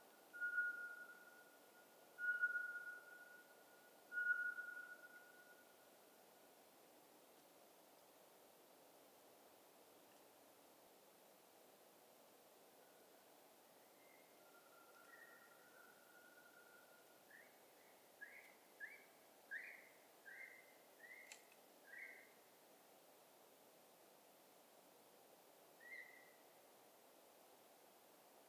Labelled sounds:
Eurasian Pygmy Owl (Glaucidium passerinum)
- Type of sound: song